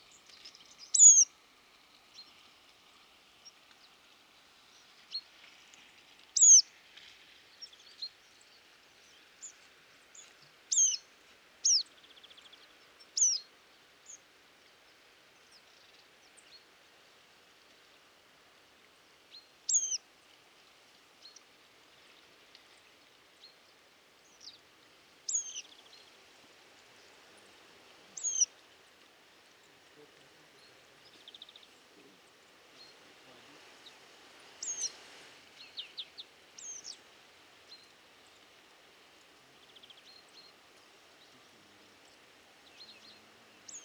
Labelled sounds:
Red-throated Pipit (Anthus cervinus)
- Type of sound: flight call
- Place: Arrondissement de Bastia (near Rogliano), Haute-Corse, Corsica, France
- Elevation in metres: 10
- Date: 2023-04-29 09:00